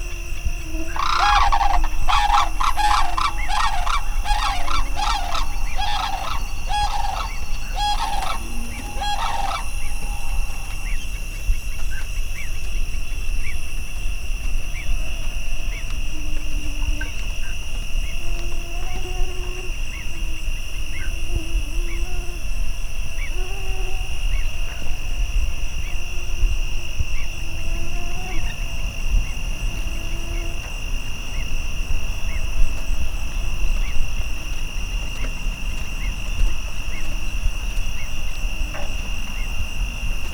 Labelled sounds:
Sandhill Crane (Antigone canadensis)
- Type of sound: call, duet
- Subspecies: pratensis
- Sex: female, male
- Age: adult
- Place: Birdwalk, Myakka River State Park, Sarasota County, Florida, United States
- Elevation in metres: 0
- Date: 2024-03-05 18:53
- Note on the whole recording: Same unseen pair, recorded ~15 minutes after XC880940. First a unison call duet with female starting, then the male calls alone